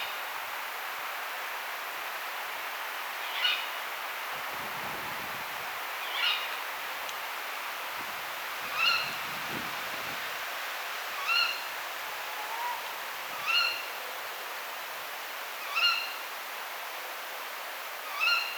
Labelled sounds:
Tawny Owl (Strix aluco)
- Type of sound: call